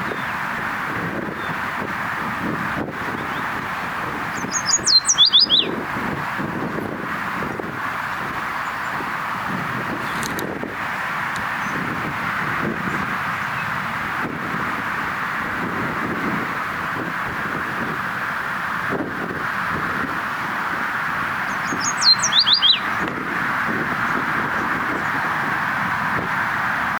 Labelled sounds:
Mangrove Warbler (Setophaga petechia)
- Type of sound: song